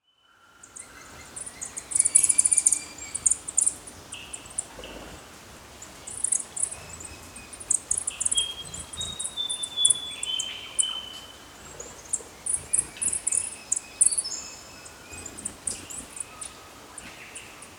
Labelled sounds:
Lovely Fairywren (Malurus amabilis)
- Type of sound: call
- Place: Twin Bridges (near Rossville), Cook Shire, Queensland, Australia
- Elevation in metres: 200
- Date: 2018-09-05 08:00